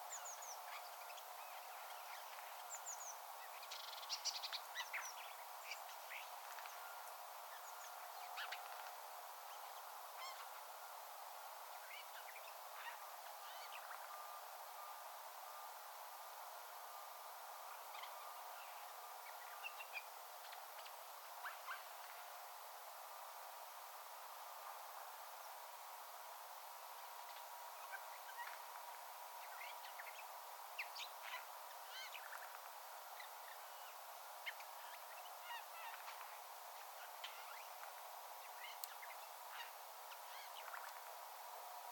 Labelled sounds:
Eurasian Jay (Garrulus glandarius)